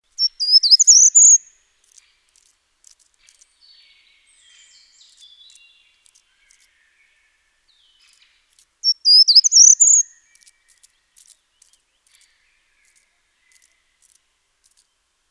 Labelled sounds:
Short-toed Treecreeper (Certhia brachydactyla)
- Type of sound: song
- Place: Leoncin, Poland
- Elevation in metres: 90
- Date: 2015-05-15 12:40